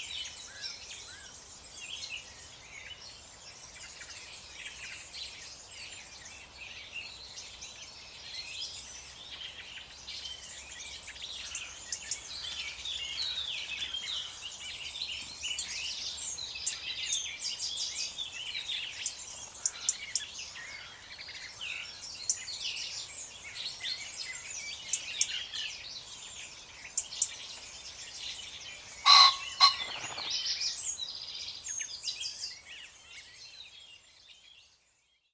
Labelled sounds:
Common Pheasant (Phasianus colchicus)
- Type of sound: song